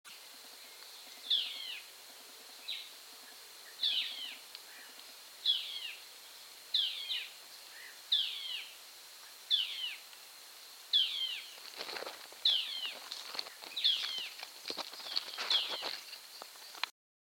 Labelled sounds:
Moustached Wren (Pheugopedius genibarbis)
- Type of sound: song
- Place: Belo Oriente, Minas Gerais, Brazil
- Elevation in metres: 260
- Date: 2013-10-27 16:00